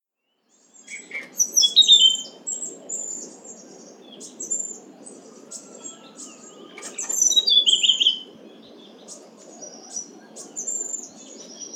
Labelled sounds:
Blue-throated Blue Flycatcher (Cyornis rubeculoides)
- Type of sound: subsong
- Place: Pelling, West Sikkim, Sikkim, India
- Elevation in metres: 1500
- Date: 2022-04-25 07:30